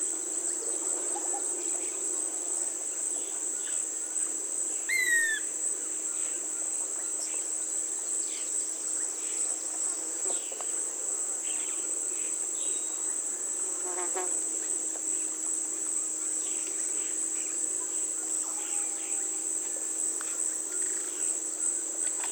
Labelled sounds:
Swainson's Flycatcher (Myiarchus swainsoni)
- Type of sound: crepuscular song